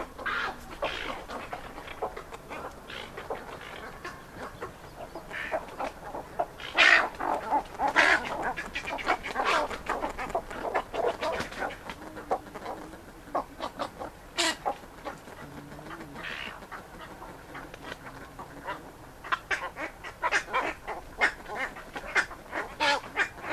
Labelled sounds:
Western Cattle Egret (Bubulcus ibis)
- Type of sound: call